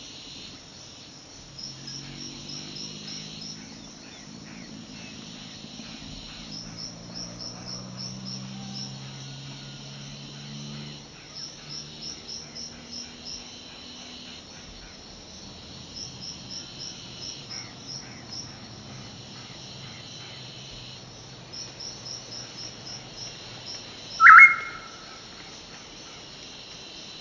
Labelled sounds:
Black-capped Tinamou (Crypturellus atrocapillus)
- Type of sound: Song